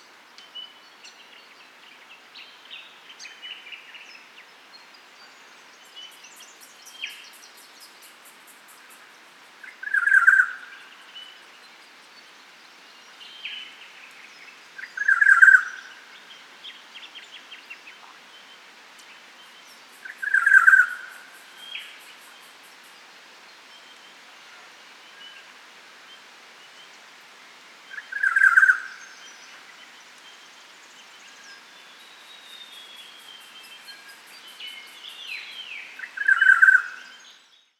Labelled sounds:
Olive-backed Oriole (Oriolus sagittatus)
- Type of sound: song